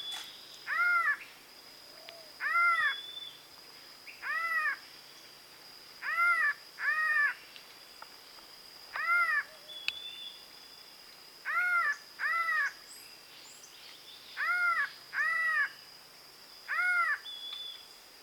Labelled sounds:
Upland Antshrike (Thamnophilus aroyae)